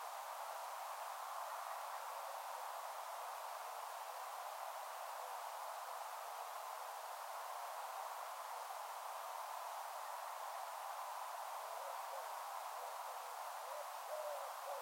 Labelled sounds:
European Green Woodpecker (Picus viridis)